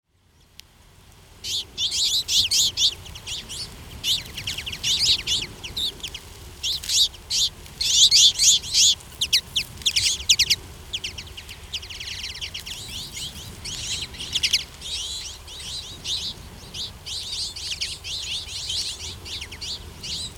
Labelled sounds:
Twite (Linaria flavirostris)
- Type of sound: call
- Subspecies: flavirostris
- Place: Grenensøen, Skagen, Frederikshavn Municipality, North Denmark Region, Denmark
- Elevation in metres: 0
- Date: 2023-09-23 17:00
- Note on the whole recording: Flock of 40 foraging on sea thrift seeds in the dunes